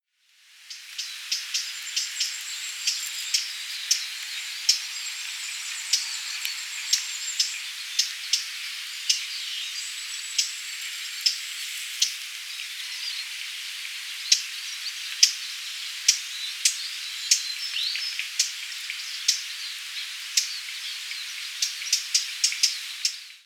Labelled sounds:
Eurasian Blackcap (Sylvia atricapilla)
- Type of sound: call
- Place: Tarifa, Spain
- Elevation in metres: 30
- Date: 2015-03-28 13:00